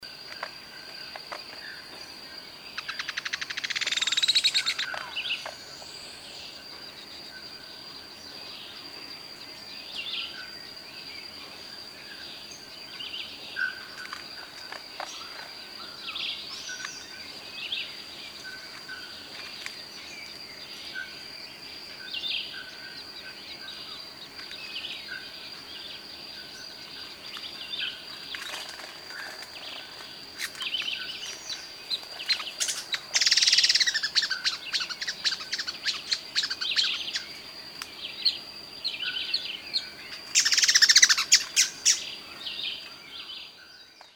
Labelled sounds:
Greenish Tyrannulet (Phyllomyias virescens)
- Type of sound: call, song
- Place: Estrada da Graciosa, Paraná state, Brazil
- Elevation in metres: 875
- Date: 2002-12-02 09:30
- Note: Montane forest. Typical song at the beginning of the cut. At the end calls by two birds just before flying off